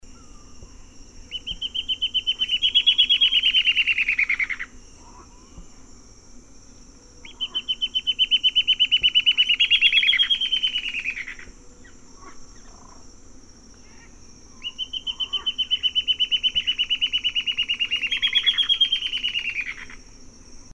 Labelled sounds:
White-browed Antbird (Myrmoborus leucophrys)
- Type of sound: song
- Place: Serra dos Carajás. Águas Claras, Brazil
- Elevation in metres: 550
- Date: 2002-02-01 09:20
- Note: terra firme forest - two birds present in thick, low undergrowth beside road